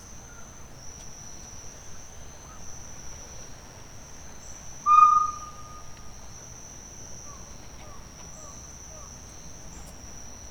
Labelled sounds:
Grey Tinamou (Tinamus tao)
- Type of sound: song